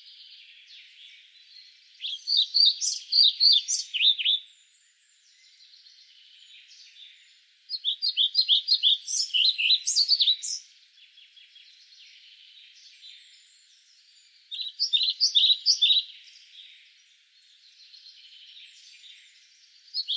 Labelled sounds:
European Pied Flycatcher (Ficedula hypoleuca)
- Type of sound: song